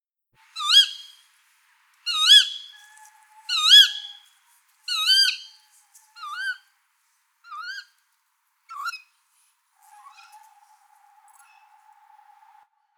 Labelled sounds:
Tawny Owl (Strix aluco)
- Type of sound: call
- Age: adult
- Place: Kreisfreie Stadt Leipzig (near Leipzig), Sachsen, Germany
- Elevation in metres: 140
- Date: 2024-02-26 21:44
- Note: noise is filtered via RX, two adult tawny owls were seen in a residential neighborhood sitting in a tree with a brancher on the ground